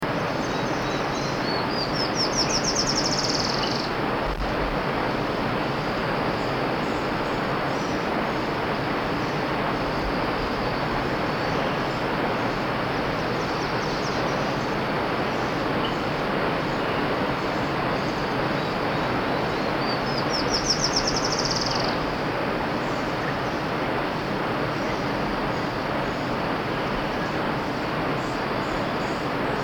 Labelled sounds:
Yellow-rumped Antwren (Euchrepomis sharpei)
- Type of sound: song
- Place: Cusco; Manu Road, near Cock-of-the-Rock Lodge, Peru
- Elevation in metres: 1600
- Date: 2003-11-04
- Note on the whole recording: Previously published on AVoCet as AV10378. Certainty: 100%. ID determined by: not seen; matches XC cuts. GPS: estimate from Google Earth. Habitat: vine tangle